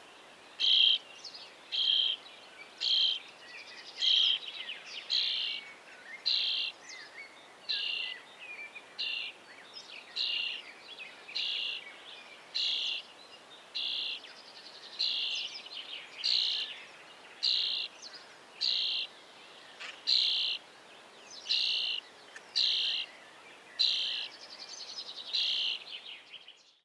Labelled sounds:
Common Starling (Sturnus vulgaris)